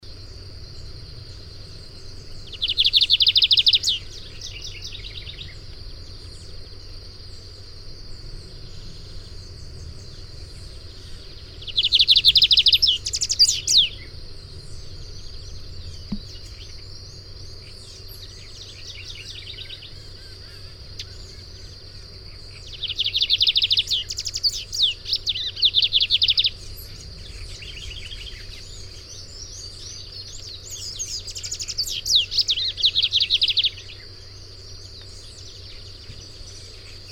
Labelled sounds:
Lined Seedeater (Sporophila lineola)
- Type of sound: song
- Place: Cunha. Sítio Paraitinga, Brazil
- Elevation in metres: 850
- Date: 2006-01-02 06:05
- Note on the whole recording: Farmland, with river and marsh - a different individual from XC 216128